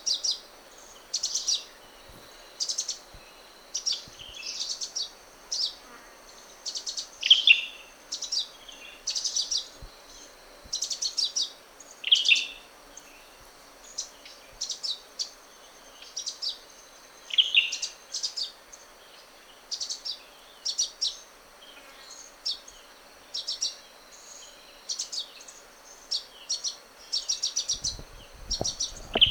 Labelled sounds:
Crimson-backed Sunbird (Leptocoma minima)
- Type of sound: call